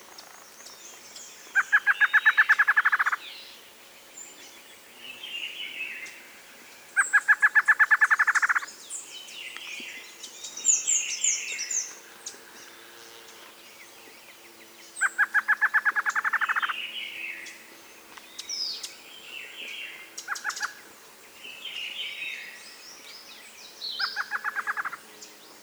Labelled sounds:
Planalto Slaty Antshrike (Thamnophilus pelzelni)
- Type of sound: song